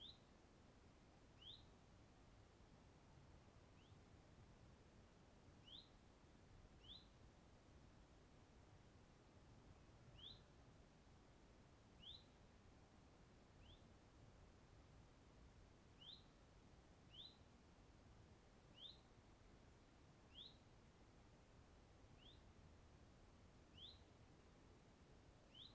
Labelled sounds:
Common Chiffchaff (Phylloscopus collybita)